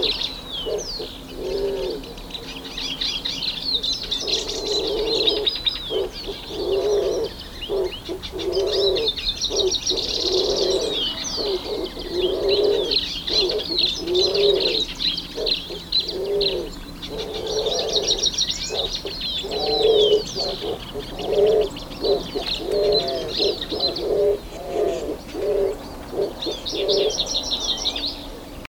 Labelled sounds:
Spot-winged Pigeon (Patagioenas maculosa)
- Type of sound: song